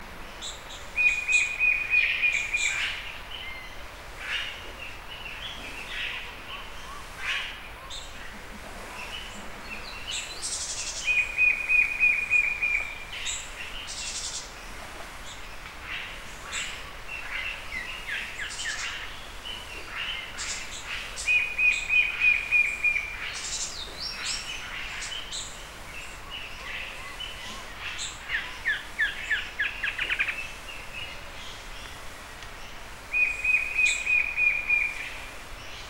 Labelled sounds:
White-shouldered Fire-eye (Pyriglena leucoptera)
- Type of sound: song
- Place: Itatiaia National Park, Rio de Janeiro, Brazil
- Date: 2004-07-29 08:00
- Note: ID certainty 100%. (Archiv. tape 326 side B track 2 seq. A)